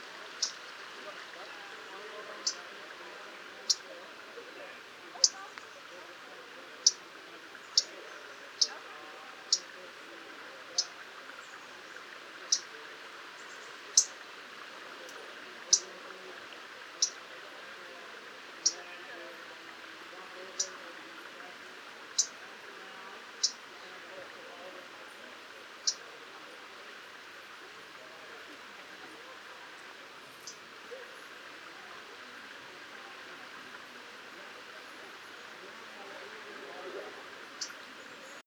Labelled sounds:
MacGillivray's Warbler (Geothlypis tolmiei)
- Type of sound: call
- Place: Cypress Mountain, Canada
- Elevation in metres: 900
- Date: 2019-07-20 10:00